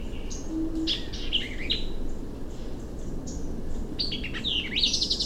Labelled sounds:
White-eyed Vireo (Vireo griseus)
- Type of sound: song
- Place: Chemuyil predio el venado Tulum, Quintana Roo, Mexico
- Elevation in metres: 10
- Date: 2018-12-04 08:30